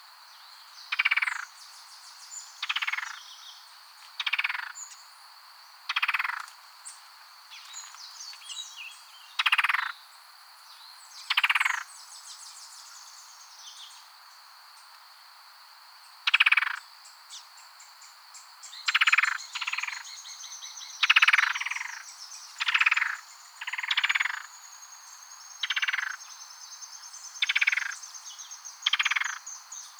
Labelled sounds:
Slaty Spinetail (Synallaxis brachyura)
- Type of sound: song